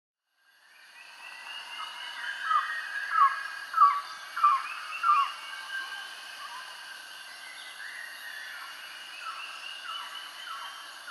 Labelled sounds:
Red-naped Trogon (Harpactes kasumba)
- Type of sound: song
- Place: Tahan river trail. Taman Negara, Pahang, Malaysia
- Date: 2014-06-04 08:00